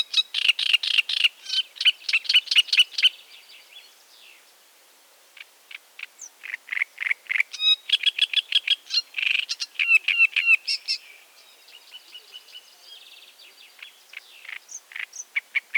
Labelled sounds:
Great Reed Warbler (Acrocephalus arundinaceus)
- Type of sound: song